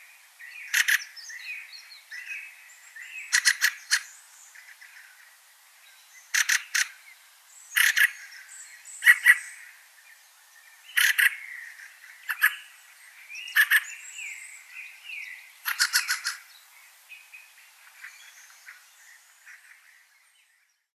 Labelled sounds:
Fieldfare (Turdus pilaris)
- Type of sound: song